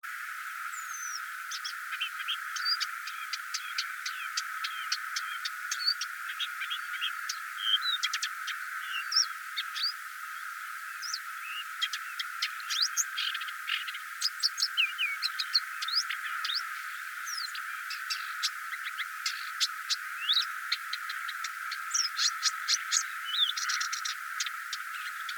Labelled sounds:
Blyth's Reed Warbler (Acrocephalus dumetorum)
- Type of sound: song
- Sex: male
- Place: Kitab, Kitab District, Kashkadarya Province, Uzbekistan
- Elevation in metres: 650
- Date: 2014-05-11 05:30